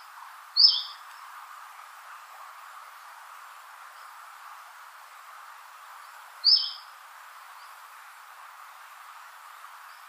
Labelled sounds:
Common Chiffchaff (Phylloscopus collybita)
- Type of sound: call